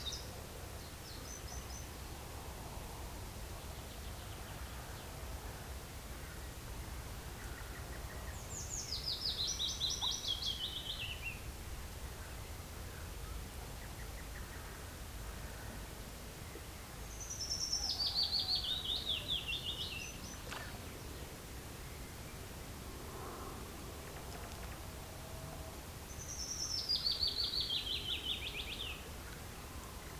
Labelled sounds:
Willow Warbler (Phylloscopus trochilus)
- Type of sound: song